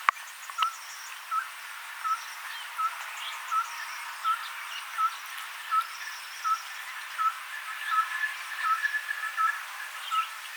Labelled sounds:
Yellow-fronted Tinkerbird (Pogoniulus chrysoconus)
- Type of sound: call
- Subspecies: chrysoconus
- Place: Buliisa, Bulisa, Western Region, Uganda
- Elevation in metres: 900
- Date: 2018-07-28 12:00
- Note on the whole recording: Natural calls of single individual perched in small tree about 4 meters above ground, in area of bushes and small trees in the escarpment overlooking the Rift Valley and Lake Albert